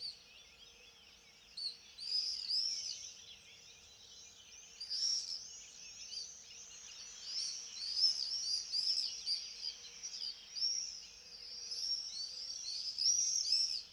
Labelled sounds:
Common Swift (Apus apus)
- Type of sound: flight call